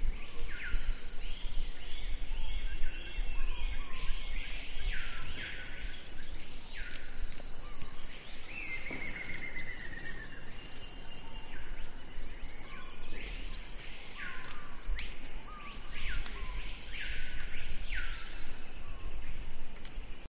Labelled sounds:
Yellow-shouldered Grosbeak (Parkerthraustes humeralis)
- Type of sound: call